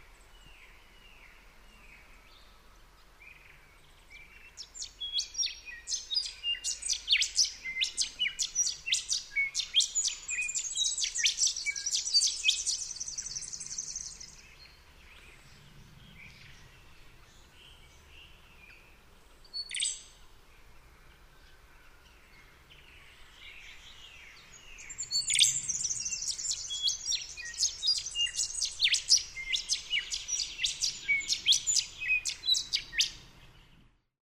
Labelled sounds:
Rufous Songlark (Cincloramphus mathewsi)
- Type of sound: song and call